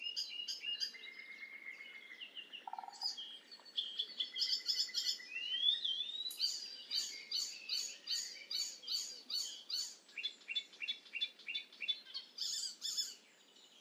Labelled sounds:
Icterine Warbler (Hippolais icterina)
- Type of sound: song
- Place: Oder-Spree (near Storkow (Mark)), Brandenburg, Germany
- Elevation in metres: 40
- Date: 2020-06-06 04:40